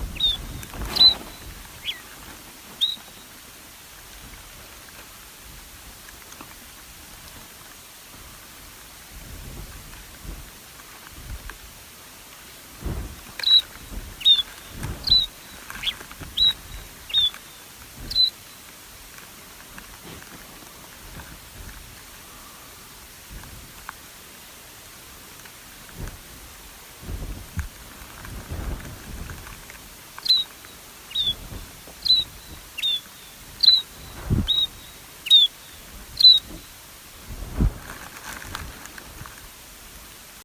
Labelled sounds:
Yellow-bridled Finch (Melanodera xanthogramma)
- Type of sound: song